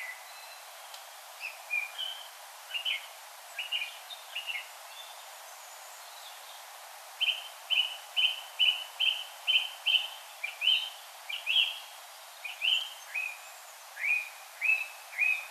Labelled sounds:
Song Thrush (Turdus philomelos)
- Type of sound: song